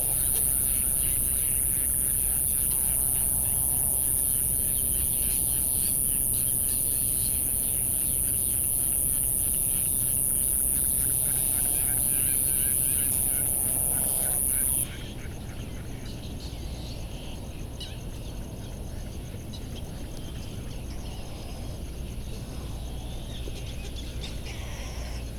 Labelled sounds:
Bonin Petrel (Pterodroma hypoleuca)